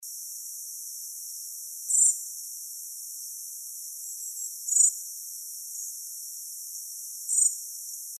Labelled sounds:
Common Blackbird (Turdus merula)
- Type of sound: flight call
- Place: Lommel, Limburg, Vlaanderen, Belgium
- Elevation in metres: 50
- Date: 2018-10-24 07:50